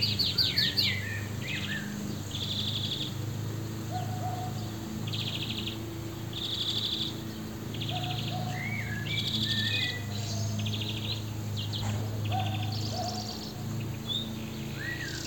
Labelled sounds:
European Greenfinch (Chloris chloris)
- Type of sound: song